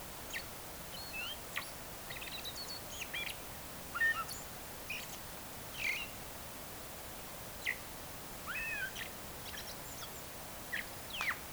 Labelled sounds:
Common Blackbird (Turdus merula)